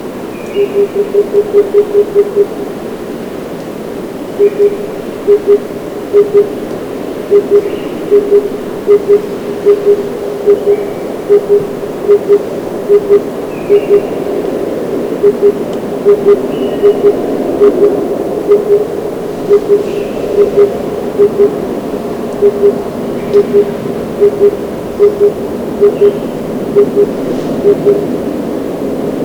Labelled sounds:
Oriental Cuckoo (Cuculus optatus)
- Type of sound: song
- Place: Baikal Ringing Station, Tankhoy, Irkutsk, Russian Federation
- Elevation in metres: 440
- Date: 2018-06-06 18:36